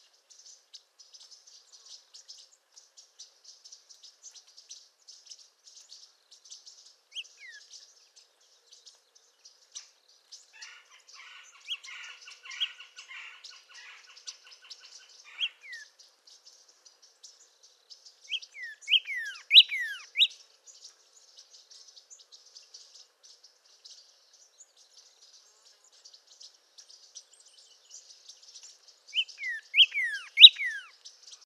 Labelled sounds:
Northern Cardinal (Cardinalis cardinalis)
- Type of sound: song